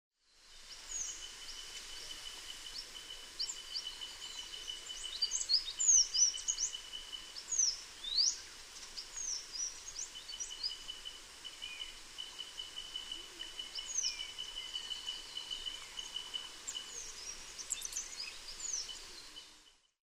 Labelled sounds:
Yellow-chinned Sunbird (Anthreptes rectirostris)
- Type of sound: song
- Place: Kakum National Park, Ghana
- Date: 2022-03-22 17:00